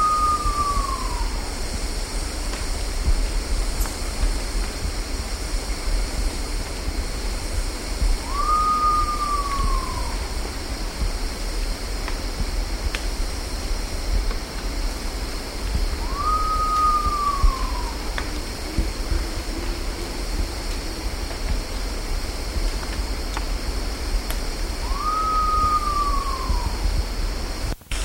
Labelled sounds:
Pheasant Pigeon (Otidiphaps nobilis)
- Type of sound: song